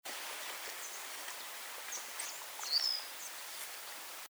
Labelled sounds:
White-winged Black Tyrant (Knipolegus aterrimus)
- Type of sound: song
- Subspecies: aterrimus
- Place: Middle Cerro Tunari, Cochabamba dept., Bolivia
- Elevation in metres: 3400
- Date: 2013-09-14 10:00